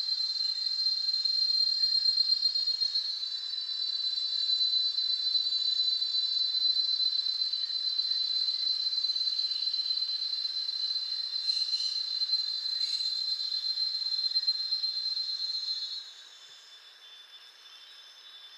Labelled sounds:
Tschudi's Woodcreeper (Xiphorhynchus chunchotambo)
- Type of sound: call